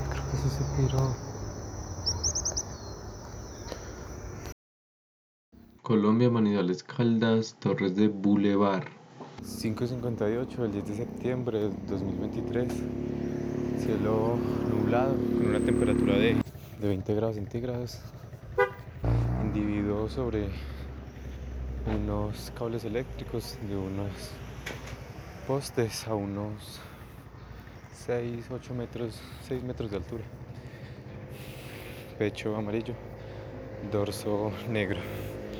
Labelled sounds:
Tropical Kingbird (Tyrannus melancholicus)